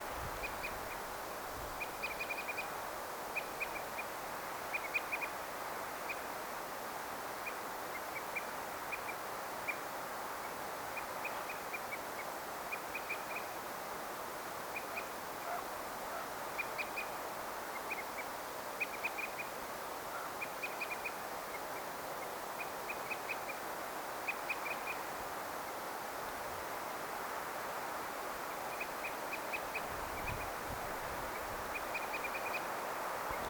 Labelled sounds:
Red Crossbill (Loxia curvirostra)
- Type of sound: call
- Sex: female, male
- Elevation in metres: 1700
- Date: 2017-03-10 15:35